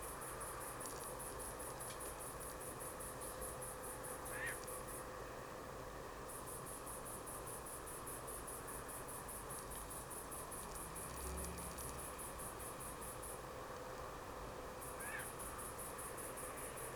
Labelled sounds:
Caspian Tern (Hydroprogne caspia)
- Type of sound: nocturnal flight call